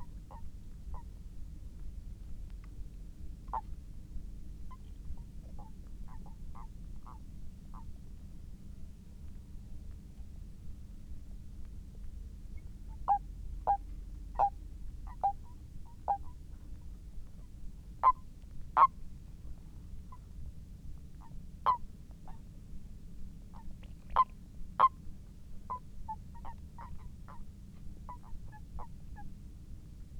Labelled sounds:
Common Toad (Bufo bufo)
- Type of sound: advertisement call